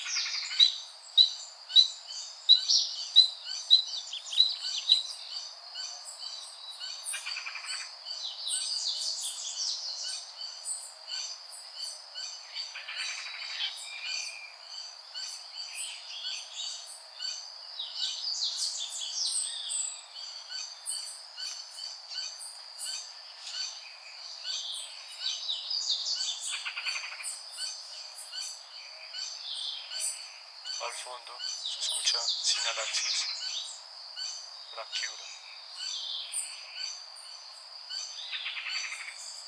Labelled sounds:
Green Hermit (Phaethornis guy)
- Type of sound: song